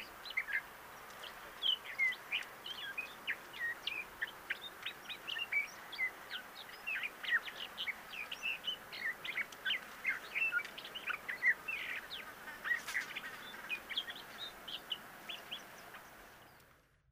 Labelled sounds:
Sage Thrasher (Oreoscoptes montanus)
- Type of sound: song